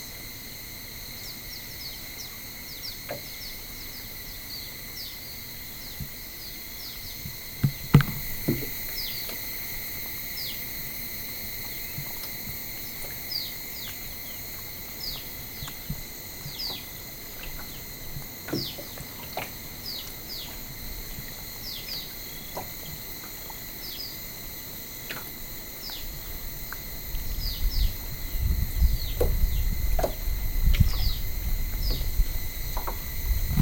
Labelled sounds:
Vanuatu White-eye (Zosterops flavifrons)
- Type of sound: call
- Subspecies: efatensis
- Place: Cook's Bay lower southern river, Vanuatu
- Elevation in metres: 21
- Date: 2020-12-07 13:26